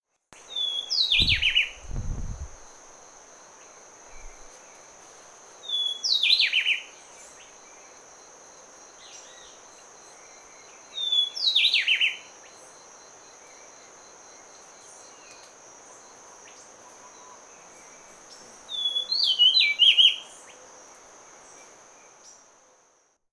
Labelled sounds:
Rufous-breasted Wren (Pheugopedius rutilus)
- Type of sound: song
- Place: Bosque El Algarrobo, Vereda San Pedro, Tamara, Casanare, Colombia
- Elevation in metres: 560
- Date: 2015-03-24 07:40